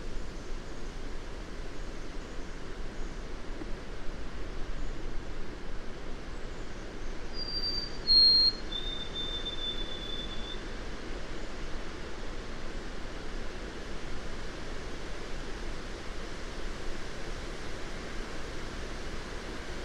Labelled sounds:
White-throated Sparrow (Zonotrichia albicollis)
- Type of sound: song